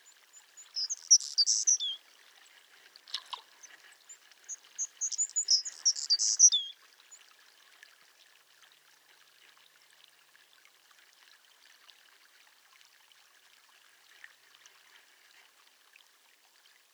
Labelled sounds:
Savannah Sparrow (Passerculus sandwichensis)
- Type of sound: song